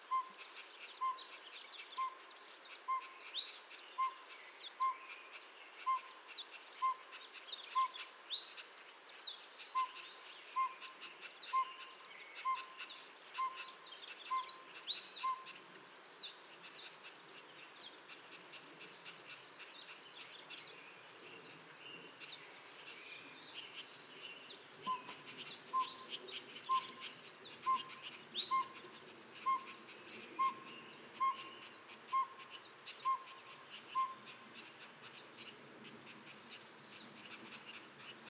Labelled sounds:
Northern Pygmy Owl (Glaucidium californicum)
- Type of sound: song